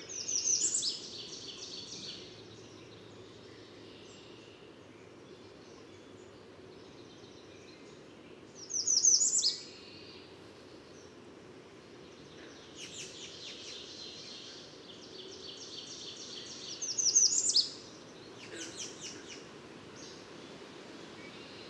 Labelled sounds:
American Redstart (Setophaga ruticilla)